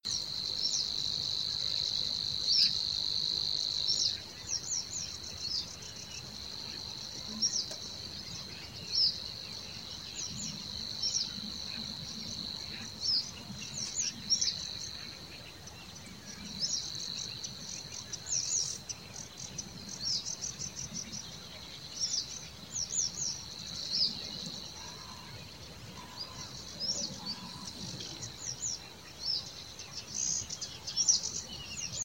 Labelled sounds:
Savi's Warbler (Locustella luscinioides)
- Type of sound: song
- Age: adult
- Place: Donja Bebrina, Općina Klakar, Brodsko-posavska županija, Croatia
- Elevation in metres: 80
- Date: 2021-07-02 06:00
- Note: Habitat: not reed beds, but Glyceria maxima and sedges with scattered willow shrubs